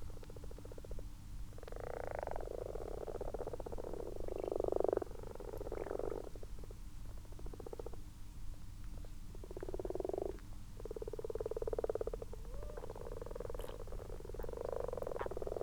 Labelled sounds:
Common Frog (Rana temporaria)
- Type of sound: advertisement call